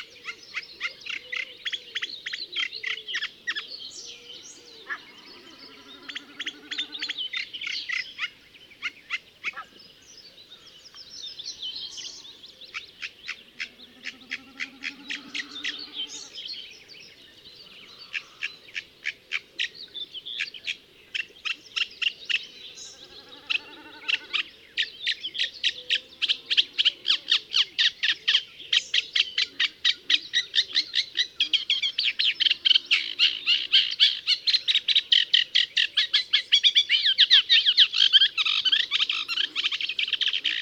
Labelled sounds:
Eurasian Reed Warbler (Acrocephalus scirpaceus)
- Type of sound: Song